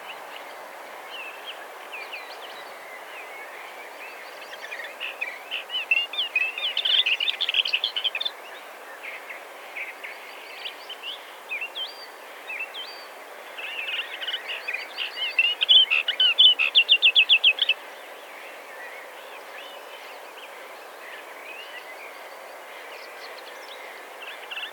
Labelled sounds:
Booted Warbler (Iduna caligata)
- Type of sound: song